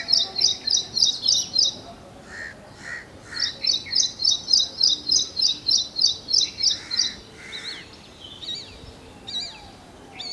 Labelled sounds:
Ashy Prinia (Prinia socialis)
- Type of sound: song